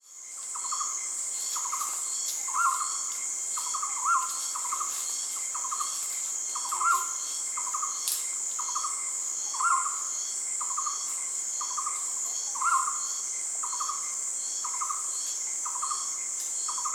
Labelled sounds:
Indochinese Barbet (Psilopogon annamensis)
- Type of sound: song
- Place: Di Linh District, Lâm Đồng, Vietnam
- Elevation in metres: 1200
- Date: 2024-01-04 07:00